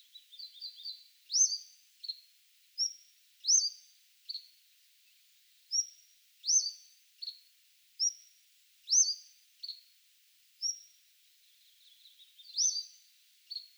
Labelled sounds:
Cordilleran Flycatcher (Empidonax occidentalis)
- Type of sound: song